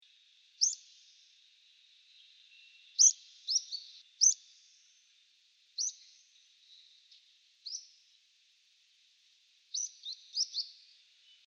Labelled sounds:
European Rock Pipit (Anthus petrosus)